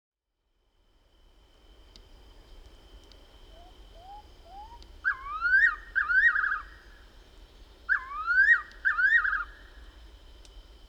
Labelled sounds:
Fiery-necked Nightjar (Caprimulgus pectoralis)
- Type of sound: song
- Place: Makhado Local Municipality (near Louis Trichardt), Vhembe District Municipality, Limpopo, South Africa
- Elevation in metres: 1100
- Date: 2023-09-02 20:30